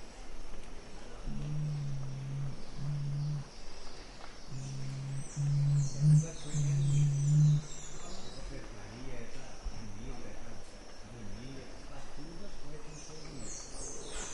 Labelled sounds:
Bare-faced Curassow (Crax fasciolata)
- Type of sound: song